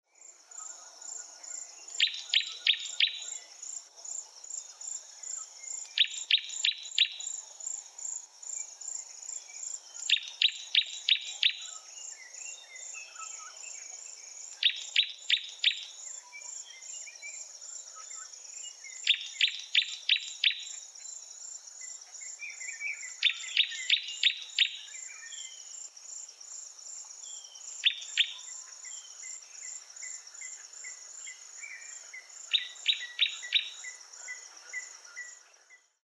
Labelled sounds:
Grey-backed Camaroptera (Camaroptera brevicaudata)
- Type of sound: song
- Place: Sempaya, Semuliki National Park, Bundibugyo, Western Region, Uganda
- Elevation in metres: 700
- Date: 2015-03-07 07:08
- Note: One individual singing from a small tree at forest edge. Habitat: shrubland, field, secondary evergreen forest